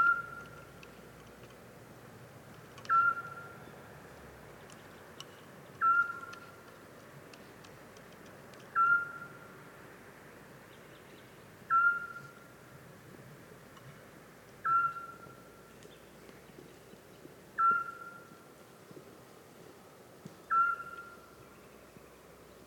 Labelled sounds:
Eurasian Scops Owl (Otus scops)